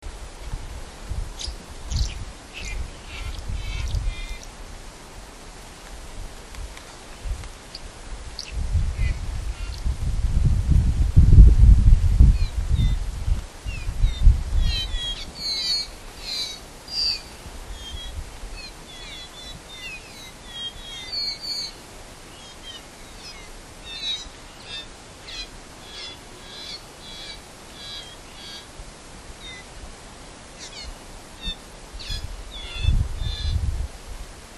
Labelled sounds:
Lesser Striped Swallow (Cecropis abyssinica)
- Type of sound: song
- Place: Msambweni, Kenya
- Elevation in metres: 10
- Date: 2011-02-02 17:30
- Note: several perched birds